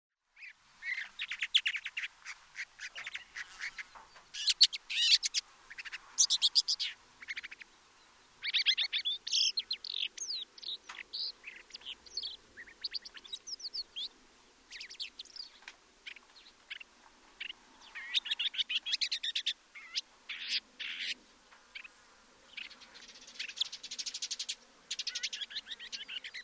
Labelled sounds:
Red-tailed Shrike (Lanius phoenicuroides)
- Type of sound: song
- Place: Sogety Valley, Kazakhstan
- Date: 2023-05-19 16:30